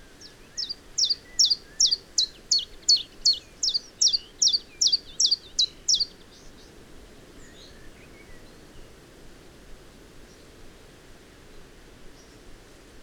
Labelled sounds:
Common Chiffchaff (Phylloscopus collybita)
- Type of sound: song